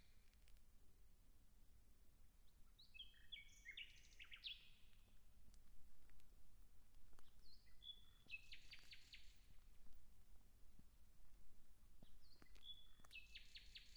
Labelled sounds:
Common Nightingale (Luscinia megarhynchos)
- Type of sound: song